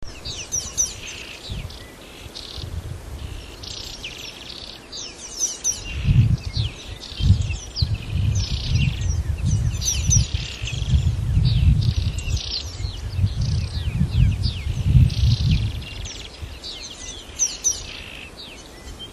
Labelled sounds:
Black-and-white Seedeater (Sporophila luctuosa)
- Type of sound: song
- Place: Carpish Tunnel, near Huanuco, Peru
- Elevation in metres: 2750
- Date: 2006-06-03 9:27